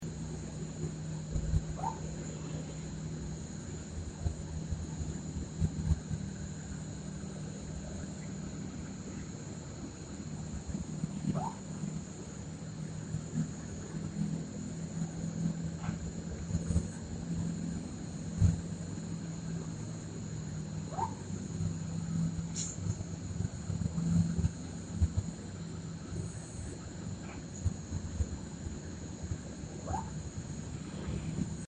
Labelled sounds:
Sunda Scops Owl (Otus lempiji)
- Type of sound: call
- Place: Kecamatan Bogor Barat (near Bogor), Kota Bogor, Jawa Barat, Indonesia
- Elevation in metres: 190
- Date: 2020-12-26 22:00